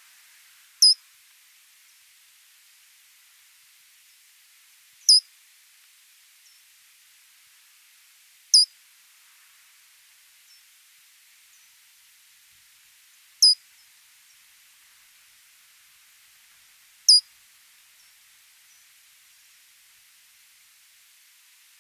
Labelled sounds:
White-bearded Helmetcrest (Oxypogon lindenii)
- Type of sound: song